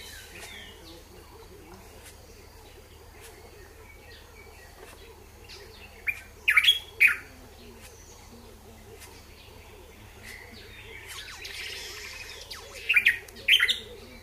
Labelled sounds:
Dark-capped Bulbul (Pycnonotus tricolor)
- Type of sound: song